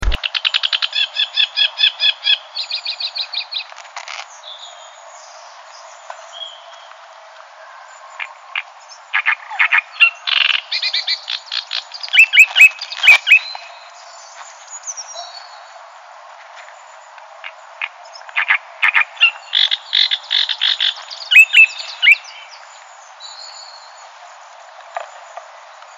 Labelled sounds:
Great Reed Warbler (Acrocephalus arundinaceus)
- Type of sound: song
- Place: Straw's Bridge, Derbyshire, United Kingdom
- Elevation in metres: 52
- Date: 2010-05-27